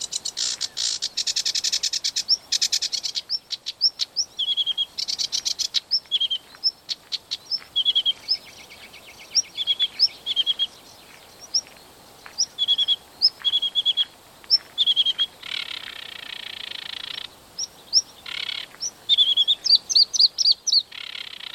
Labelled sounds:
Sedge Warbler (Acrocephalus schoenobaenus)
- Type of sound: song